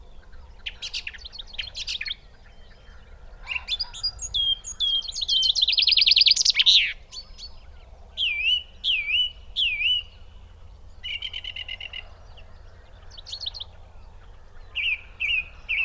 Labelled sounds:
Song Thrush (Turdus philomelos)
- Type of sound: song